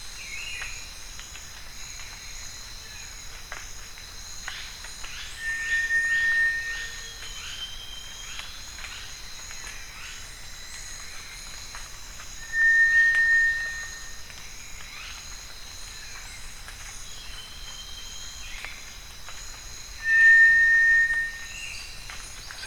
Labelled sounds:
Cinereous Tinamou (Crypturellus cinereus)
- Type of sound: ID certainty 100%. (Archiv. tape 353 side B track 43 seq. A)